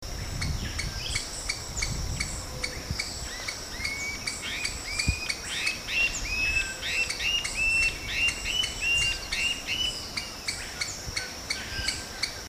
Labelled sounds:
Bronzy Jacamar (Galbula leucogastra)
- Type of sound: song
- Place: piton de l'Armontabo, French Guiana
- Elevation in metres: 150
- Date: 2006-11-19